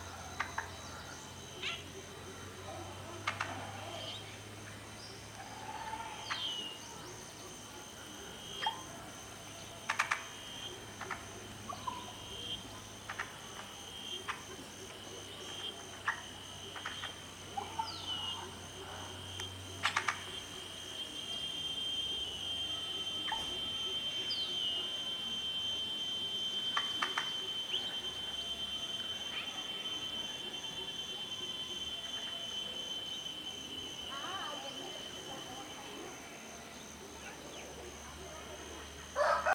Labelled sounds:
Chestnut-headed Oropendola (Psarocolius wagleri)
- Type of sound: call